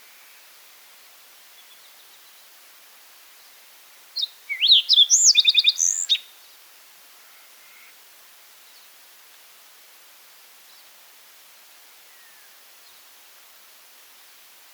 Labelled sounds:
Thick-billed Fox Sparrow (Passerella megarhyncha)
- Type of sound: song